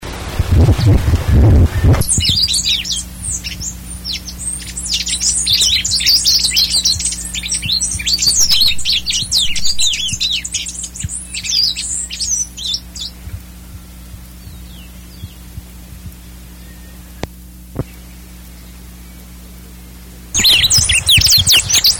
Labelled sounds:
Pale-naped Brushfinch (Atlapetes pallidinucha)
- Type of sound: song
- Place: Soata (Reserva de Aves para Amazilia castaneiventris y Macroagelaius), Colombia
- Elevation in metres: 2800
- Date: 2005-12-20 08:12